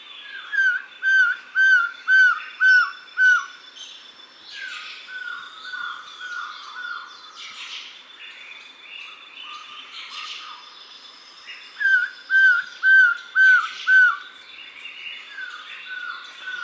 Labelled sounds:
Black-throated Trogon (Trogon rufus)
- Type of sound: song